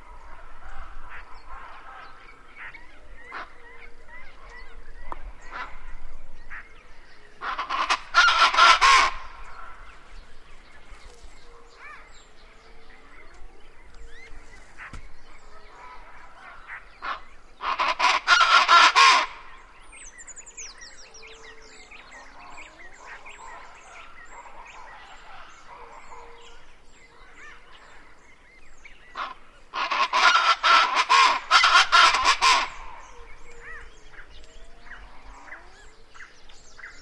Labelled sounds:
Chaco Chachalaca (Ortalis canicollis)
- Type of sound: song